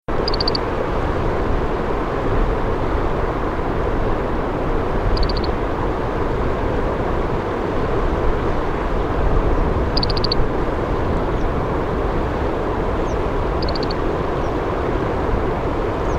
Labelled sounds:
Smith's Longspur (Calcarius pictus)
- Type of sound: rattle
- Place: Dalton Highway n of Brooks range, United States
- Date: 2008-06-13